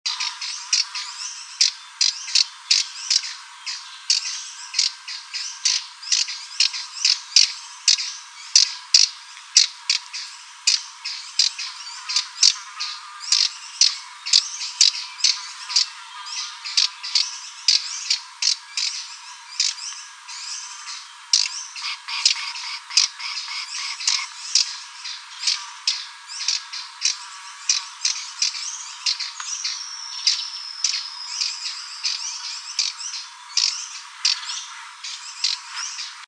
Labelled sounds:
Sunda Bush Warbler (Horornis vulcanius)
- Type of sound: alarm call
- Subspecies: flaviventris
- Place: Sumatra, Gunung Kerinci, Indonesia
- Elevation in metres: 2400
- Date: 2018-07-05 11:00